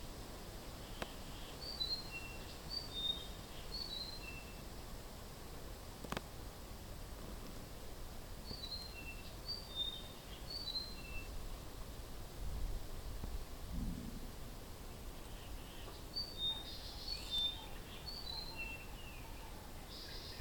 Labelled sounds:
Brown-throated Wattle-eye (Platysteira cyanea)
- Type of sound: call
- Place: Mognori, West Gonja, Northern Region, Ghana
- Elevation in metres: 140
- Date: 2022-04-05 10:30
- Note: Calling from riparian forest